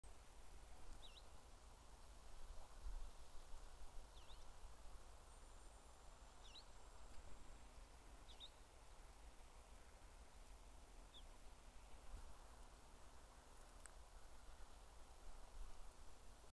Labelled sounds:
Willow Warbler (Phylloscopus trochilus)
- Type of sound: aberrant, call
- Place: Greifswalder Oie, Mecklenburg-Vorpommern, Germany
- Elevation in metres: 10
- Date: 2020-09-26 15:00